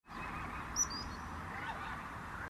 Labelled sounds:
Common Sandpiper (Actitis hypoleucos)
- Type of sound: call
- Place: Genneper Parken, Eindhoven, Noord-Brabant, Netherlands
- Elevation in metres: 20
- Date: 2019-04-21 11:03